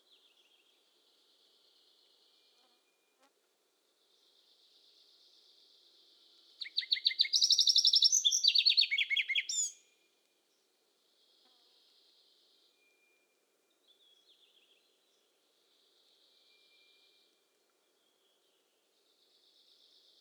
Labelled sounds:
Taiga Flycatcher (Ficedula albicilla)
- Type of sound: song